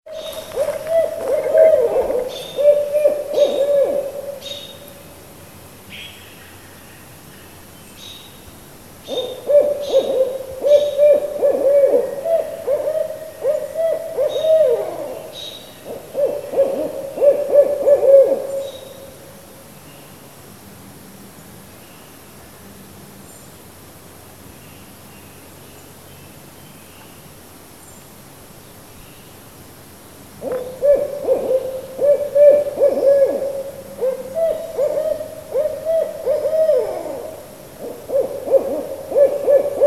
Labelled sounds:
Barred Owl (Strix varia)
- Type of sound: call
- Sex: female, male
- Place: Washington (near Bow), Skagit County, Washington, United States
- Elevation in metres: 40
- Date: 2017-05-08 17:30
- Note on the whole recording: For the better part of two weeks and continuously throughout the day and night, a male and female Barred Owl were seen and heard frequently. If unfamiliar, the female has the higher pitched call. From what I understand these are descendants of other Barred Owls that have been on Samish Island for some time. This is actually a remarkable duet to hear and of course to experience. It was just before 5:30 pm when this recording was made on a Zoom H4N. It was hand held with the cone handle in place. This is a mature wooded area